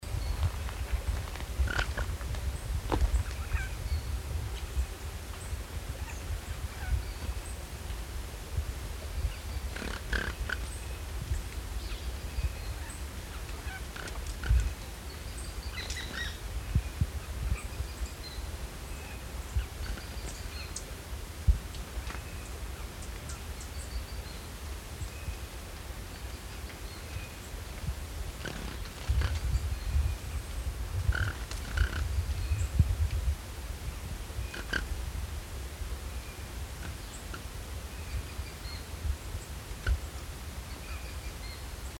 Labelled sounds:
Black-throated Tody-Tyrant (Hemitriccus granadensis)
- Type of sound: call
- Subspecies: lehmanni
- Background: Atlapetes melanocephalus (call)
- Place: Magdalena: San Lorenzo ridge, Sierra Nevada de Santa Marta, Colombia
- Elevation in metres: 2220
- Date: 2007-02-07 08:20
- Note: Humid forest. Krabbe (2008) cut 3. Tape reference: B 32-36